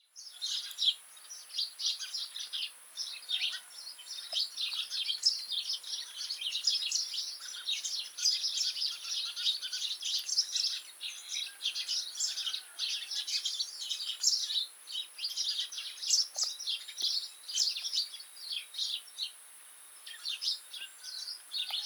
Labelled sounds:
House Sparrow (Passer domesticus)
- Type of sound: call
- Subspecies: indicus
- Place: Nong Khamsen (paddies north), Vientiane Prefecture, Laos
- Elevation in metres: 170
- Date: 2023-11-04 08:00
- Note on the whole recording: Calls by a group, 20-30 ind., while perched in trees